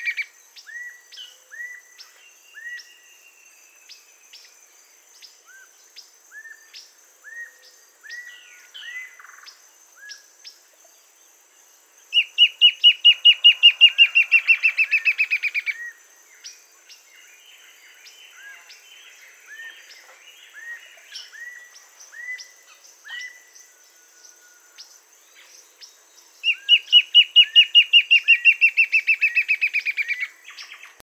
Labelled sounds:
Black-tailed Antbird (Myrmoborus melanurus)
- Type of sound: song